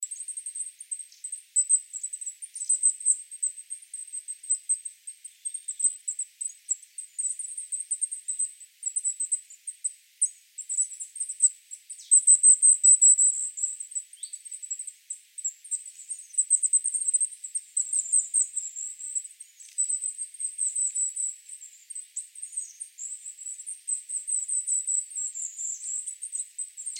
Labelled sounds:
Goldcrest (Regulus regulus)
- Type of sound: call
- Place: Büllingen, Liège, Wallonie, Belgium
- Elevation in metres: 500
- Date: 2020-08-28 08:30
- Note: Flock of 6 birds